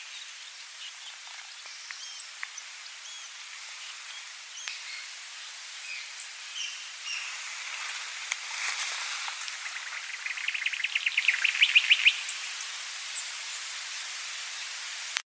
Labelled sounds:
Tit-like Dacnis (Xenodacnis parina)
- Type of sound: song